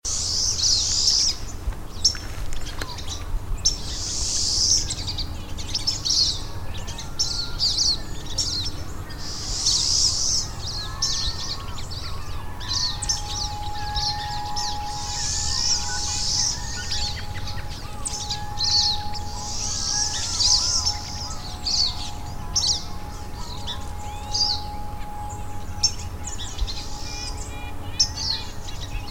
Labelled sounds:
Pine Siskin (Spinus pinus)
- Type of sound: call, song
- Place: Rocky Point Bird Observatory, Metchosin, Vancouver Island, BC, Canada
- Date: 2012-07-24 08:00
- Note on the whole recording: good quality Recorded on a Marantz PMD661 recorder using a Sennheiser ME66 microphone